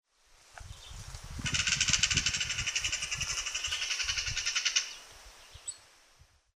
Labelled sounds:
Ringed Kingfisher (Megaceryle torquata)
- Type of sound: flight call
- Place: Bom Jardim da Serra, Bom Jardim da Serra, Santa Catarina, Brazil
- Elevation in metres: 1400
- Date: 2014-11-18 10:30